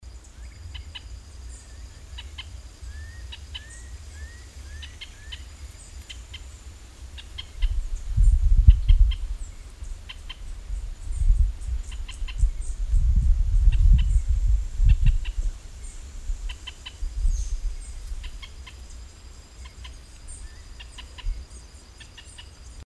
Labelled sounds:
Pinto's Spinetail (Synallaxis infuscata)
- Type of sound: call
- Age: adult
- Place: Saloá, Pernambuco, Brazil
- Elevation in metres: 950
- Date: 2022-09-24 16:37
- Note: The recording was amplified in 12dB and then compressed from a native .wav format. The bird was observed in a densely vegetated area near a secondary forest edge